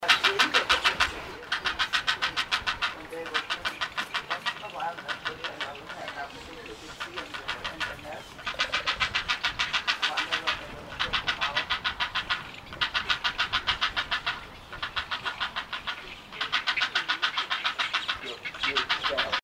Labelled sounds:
Great Blue Heron (Ardea herodias)
- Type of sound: begging call
- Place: Wakodahatchee Wetlands, Palm Beach Co., Florida, United States
- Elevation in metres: 10
- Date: 2013-04-12 11:30
- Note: From a juvenile bird begging food from adult on nest